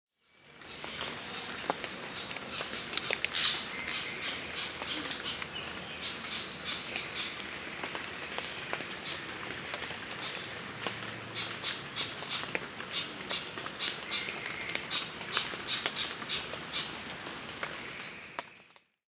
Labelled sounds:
Pale-yellow Robin (Tregellasia capito)
- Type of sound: call
- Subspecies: nana
- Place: Butchers Creek, Tablelands Regional, Queensland, Australia
- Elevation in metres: 650
- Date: 2020-01-16 17:30